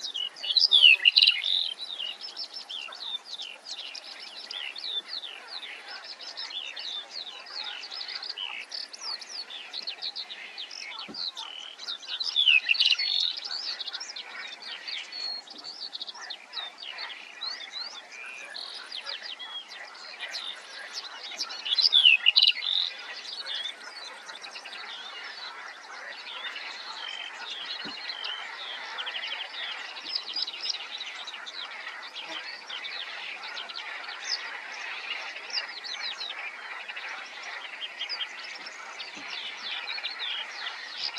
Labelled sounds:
Black-headed Bunting (Emberiza melanocephala)
- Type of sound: song